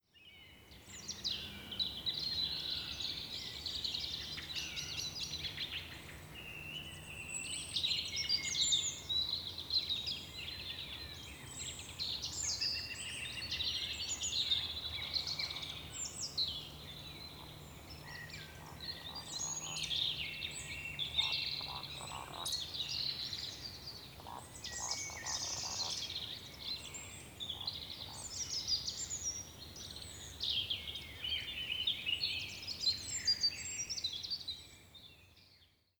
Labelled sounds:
Eurasian Woodcock (Scolopax rusticola)
- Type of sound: song
- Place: Naturpark Stromberg-Heuchelberg, Baden-Württemberg, Germany
- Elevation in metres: 300
- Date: 2021-05-23 21:34
- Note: Roding area of Eurasian Woodcock Scolopax rusticola in mixed forest. Recording starts with distant approach of singing / calling Woodcock(s). Two singers, one closeby, the other more distant. Extract of XC652728. Equipment: Sony PCM-D100